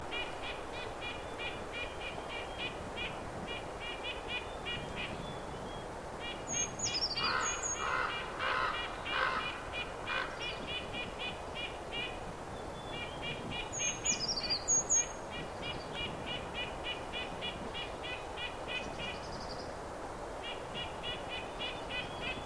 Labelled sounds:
Red-breasted Nuthatch (Sitta canadensis)
- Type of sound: song
- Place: Buckhorn Campground, San Gabriel Mountains, Los Angeles County, California, United States
- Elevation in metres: 2000
- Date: 2015-04-24 09:34